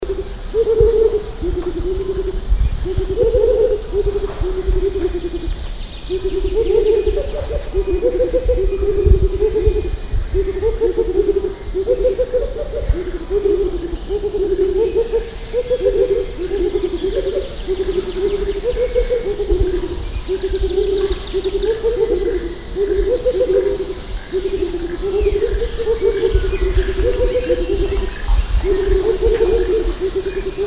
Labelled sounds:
Rufous Motmot (Baryphthengus martii)
- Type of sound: song
- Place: La Selva Biological Station, Sarapiqui, Heredia, Costa Rica
- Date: 2009-07-08 6:27